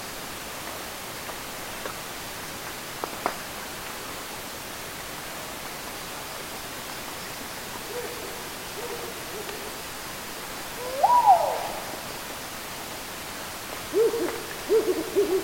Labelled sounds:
African Wood Owl (Strix woodfordii)
- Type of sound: call